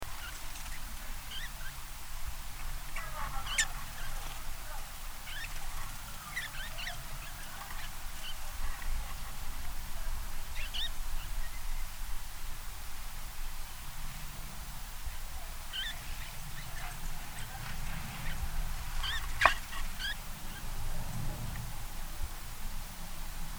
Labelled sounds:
Raimondi's Yellow Finch (Sicalis raimondii)
- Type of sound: call
- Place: Huarochirí, Departamento de Lima, Peru
- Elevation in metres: 1500
- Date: 2016-08-12 16:15